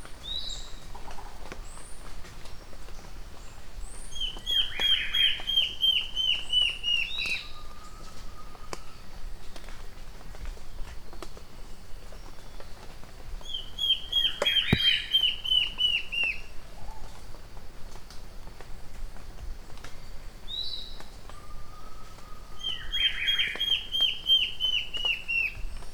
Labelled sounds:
Black-faced Antbird (Myrmoborus myotherinus)
- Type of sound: song